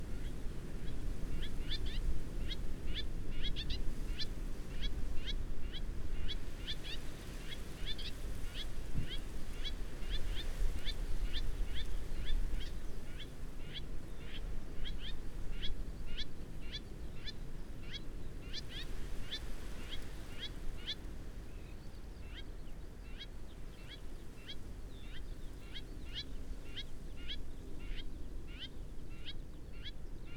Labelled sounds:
Common Whitethroat (Curruca communis)
- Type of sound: call
- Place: Ryedale District (near West Heslerton), North Yorkshire, England, United Kingdom
- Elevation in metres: 170
- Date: 2017-05-03 07:18